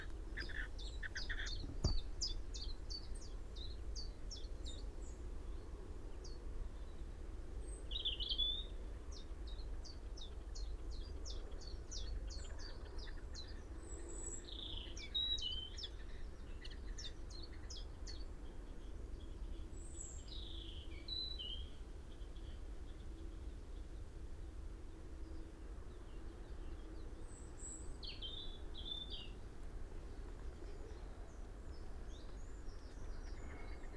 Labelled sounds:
Common Chiffchaff (Phylloscopus collybita)
- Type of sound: song
- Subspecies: collybita
- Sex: male
- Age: adult
- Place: Ryedale District, (near West Lutton), North Yorkshire, England, United Kingdom
- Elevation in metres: 100
- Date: 2020-09-30 07:18
- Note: Chiffchaff song ... dpa 4060s in parabolic to MixPre3 ... not edited ... background noise